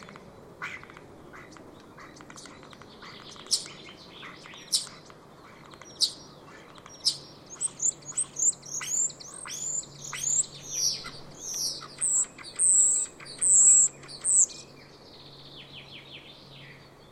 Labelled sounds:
Common Starling (Sturnus vulgaris)
- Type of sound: song